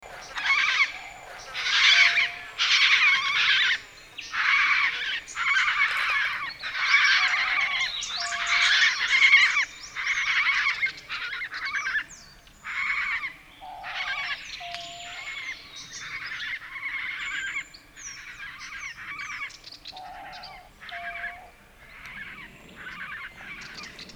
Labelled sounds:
Major Mitchell's Cockatoo (Lophochroa leadbeateri)
- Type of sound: call
- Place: Eulo Bore, Queensland, Australia
- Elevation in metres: 190
- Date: 2016-01-08 08:00
- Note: calls from a small flock of birds flying through dense mulga